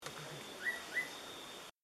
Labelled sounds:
Blackish Tapaculo (Scytalopus latrans)
- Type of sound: call, song
- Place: Ciudad Bolívar, Antioquia, Colombia
- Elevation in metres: 2300
- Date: 2017-01-28 08:00
- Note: Registrado en bosque de niebla, esa parte del bosque era muy húmeda y la mañana estaba algo fría. Farallones del Citará, Colombia, 2350msnm . Se escuchaba en el sotobosque